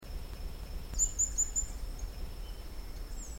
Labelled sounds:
Mottled Piculet (Picumnus nebulosus)
- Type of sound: song
- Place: ADAMI, Parque Nacional das Araucárias, Ponte Serrada, Santa Catarina, Brazil
- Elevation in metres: 1130
- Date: 2008-10-25